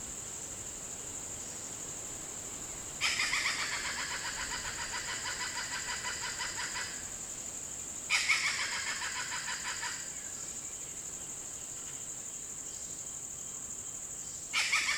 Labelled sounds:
Stork-billed Kingfisher (Pelargopsis capensis)
- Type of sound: call